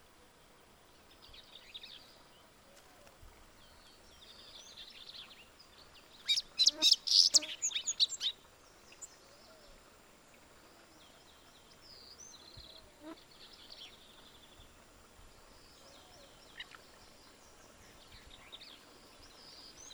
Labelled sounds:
Song Sparrow (Melospiza melodia)
- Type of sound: subsong